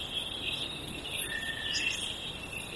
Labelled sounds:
Sumatran Frogmouth (Batrachostomus poliolophus)
- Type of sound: call
- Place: Mount Kerinci, West Sumatra, Sumatra, Indonesia
- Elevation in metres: 2100
- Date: 2015-02-26 20:00